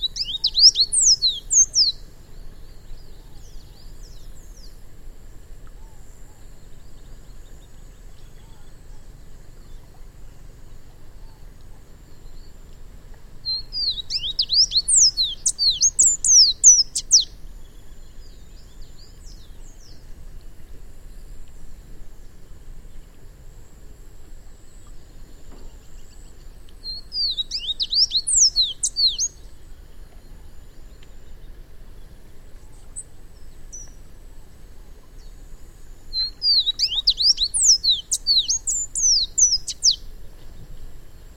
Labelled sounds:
Ruddy-breasted Seedeater (Sporophila minuta)
- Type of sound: song